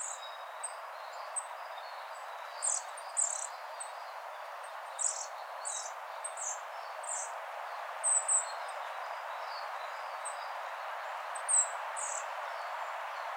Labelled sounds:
Goldcrest (Regulus regulus)